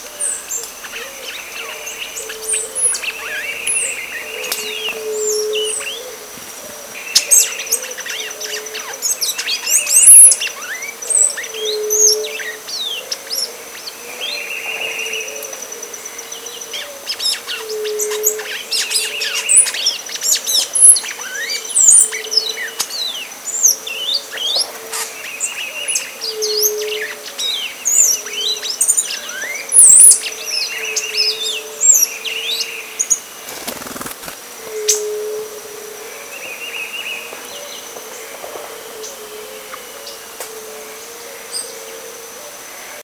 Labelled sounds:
Black-goggled Tanager (Trichothraupis melanops)